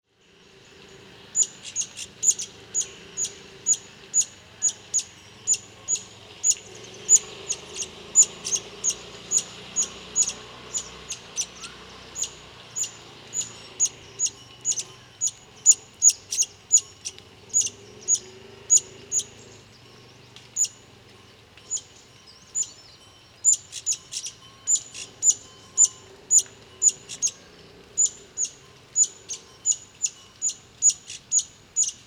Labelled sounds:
Streaked Laughingthrush (Trochalopteron lineatum)
- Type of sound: call
- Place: George Everest, Uttarakhand, India
- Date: 2019-04-17 10:23